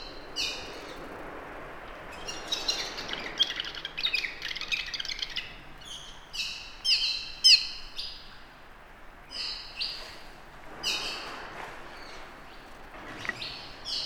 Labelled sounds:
Cave Swallow (Petrochelidon fulva)